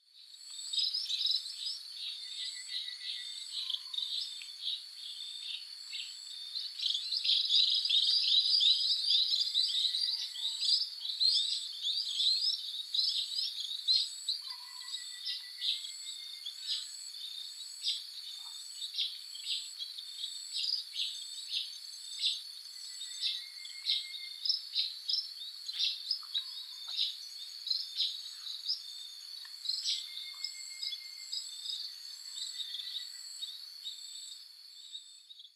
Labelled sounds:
White-rumped Munia (Lonchura striata)
- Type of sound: call, flight call
- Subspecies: acuticauda
- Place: Phou Phanang (Tun Wealth), Vientiane Prefecture, Laos
- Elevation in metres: 180
- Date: 2023-06-17 07:15
- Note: Contact calls and calls after taking off, by small flock (8-10 ind.) in bamboo